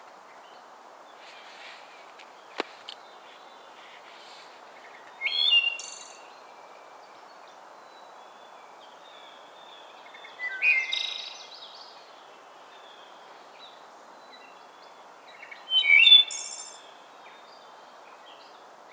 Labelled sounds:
Wood Thrush (Hylocichla mustelina)
- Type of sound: song
- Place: Canton, Norfolk County, Massachusetts, United States
- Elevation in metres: 50
- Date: 2016-05-21 07:50
- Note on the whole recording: Singing about 20 feet up in a tree at the edge of a swamp. Used high pass filter (1kHz) to reduce road noise